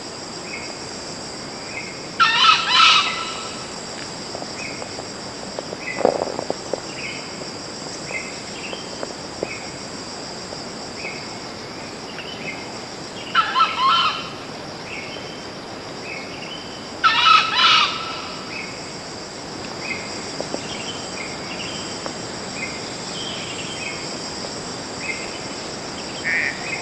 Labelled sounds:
Green Junglefowl (Gallus varius)
- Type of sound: call